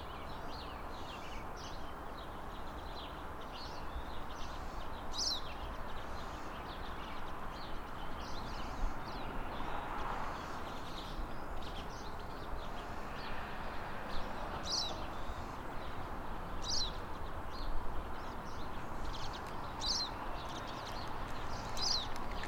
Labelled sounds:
Pine Siskin (Spinus pinus)
- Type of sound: song